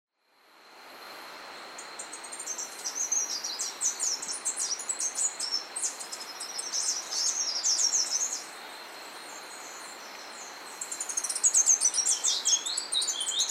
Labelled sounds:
Three-striped Warbler (Basileuterus tristriatus)
- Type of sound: song
- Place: DCS Campoalegre - Carretera entrada San Vicente, Santa Rosa de Cabal, Risaralda, Colombia
- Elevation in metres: 2600
- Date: 2023-07-16 06:30